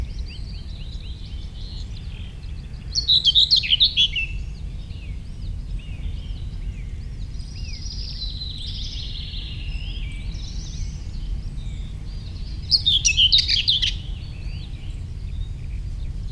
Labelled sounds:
Common Whitethroat (Curruca communis)
- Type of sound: song
- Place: Trögden, Uppsala län, Sweden
- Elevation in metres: 10
- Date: 2017-05-16 09:33
- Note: SNR 42dB(ISO/ITU)